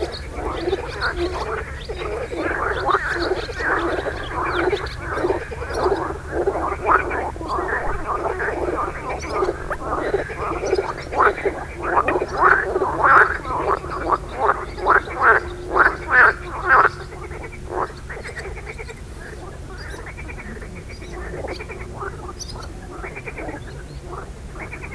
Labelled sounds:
Barn Swallow (Hirundo rustica)